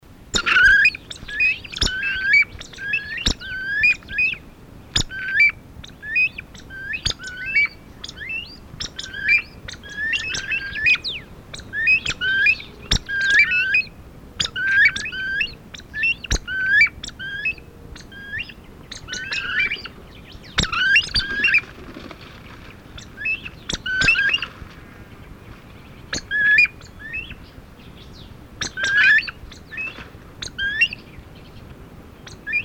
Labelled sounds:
Groove-billed Ani (Crotophaga sulcirostris)
- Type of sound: calls
- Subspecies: sulcirostris
- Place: Guayas: Colinas de Engunga, Ecuador
- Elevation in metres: 150
- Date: 1992-07-25 7:30